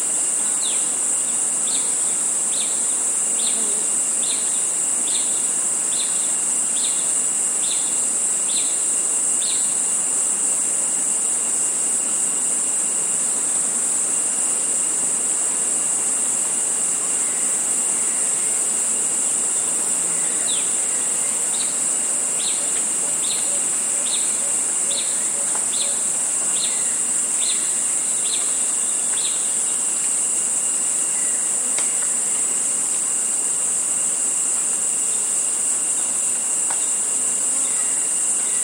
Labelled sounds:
Least Honeyguide (Indicator exilis)
- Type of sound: song